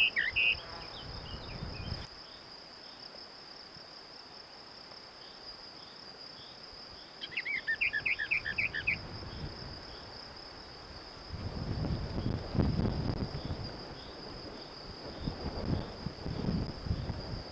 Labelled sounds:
Western Orphean Warbler (Curruca hortensis)
- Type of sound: song